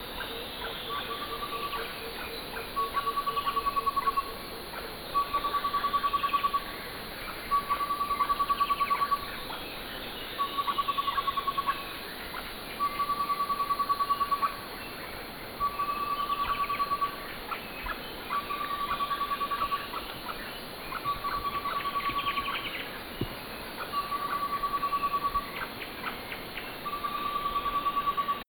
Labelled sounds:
Yellow-rumped Tinkerbird (Pogoniulus bilineatus)
- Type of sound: call
- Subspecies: fischeri
- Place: Jozani Forest NP, Kusini, Unguja South Region, Tanzania
- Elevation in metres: 20
- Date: 2021-01-20 07:53